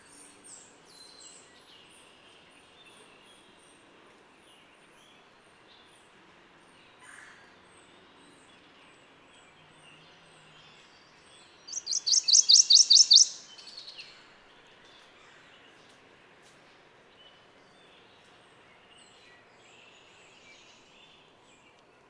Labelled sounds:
Prothonotary Warbler (Protonotaria citrea)